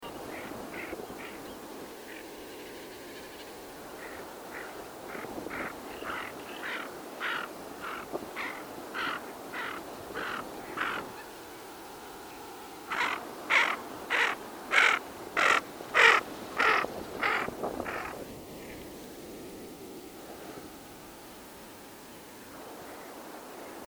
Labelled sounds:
Tufted Duck (Aythya fuligula)
- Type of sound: call
- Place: Den Ilp, Landsmeer, North Holland, Netherlands
- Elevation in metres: 0
- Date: 2023-04-28 22:10
- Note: Uncertain: how can I exclude Common Pochard?